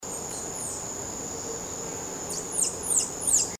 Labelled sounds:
Grey-headed Tanager (Eucometis penicillata)
- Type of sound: call
- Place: Carara National Park, Puntarenas Province, Costa Rica
- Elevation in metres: 20
- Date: 2014-01-19 09:30